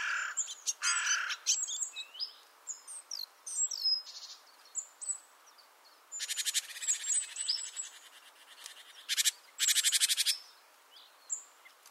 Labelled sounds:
Great Tit (Parus major)
- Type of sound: call